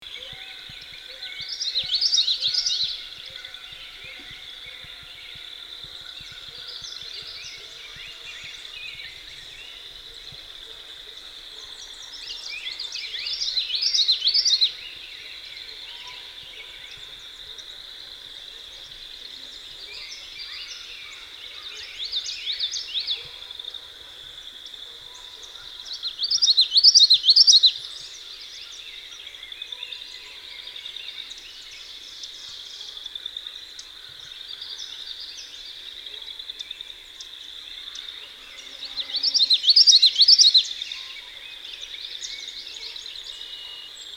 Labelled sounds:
Common Yellowthroat (Geothlypis trichas)
- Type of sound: song
- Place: Wild River State Park, Chisago County, Minnesota, United States
- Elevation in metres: 260
- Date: 2014-05-11 06:50
- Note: Singing from small bush at edge of a wet meadow. Recorded with Sony PCM-M10 and parabolic reflector. Light filtering of lower frequencies